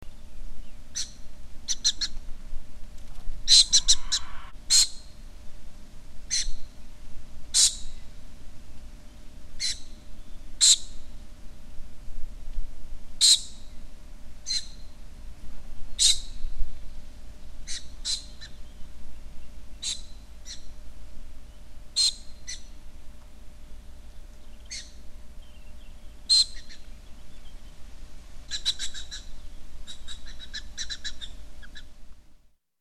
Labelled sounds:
Boreal Owl (Aegolius funereus)
- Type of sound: begging call
- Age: juvenile
- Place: Lahnaniemi, Mäntyharju, Finland
- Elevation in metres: 100
- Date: 1989-06-29